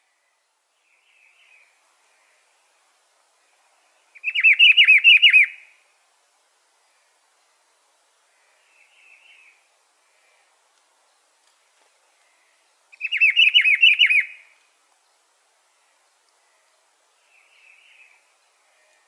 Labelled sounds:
Rufous-browed Peppershrike (Cyclarhis gujanensis)
- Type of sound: song